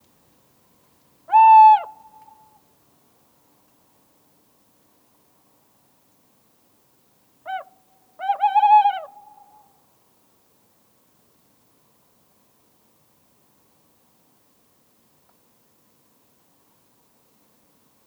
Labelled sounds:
Tawny Owl (Strix aluco)
- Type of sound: song
- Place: near Hessay, York, England, United Kingdom
- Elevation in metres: 20
- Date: 2023-02-27 03:00
- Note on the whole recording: bird perched 2m from mic; unmodified recording